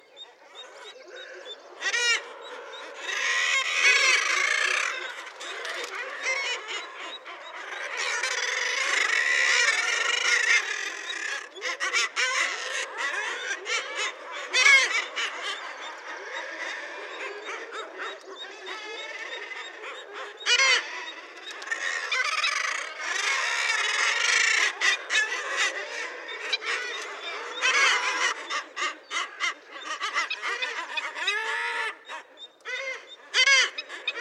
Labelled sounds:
Common Murre (Uria aalge)
- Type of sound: call
- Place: Wicklow, County Wicklow, Ireland
- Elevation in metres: 0
- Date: 2022-05-03 5:30